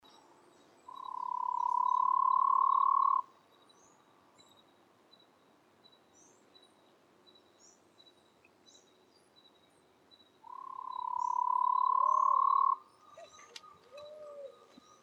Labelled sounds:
White-breasted Tapaculo (Eleoscytalopus indigoticus)
- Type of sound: song
- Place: Ana Dias, Peruíbe, São Paulo, Brazil
- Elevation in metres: 10
- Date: 2016-12-05 09:00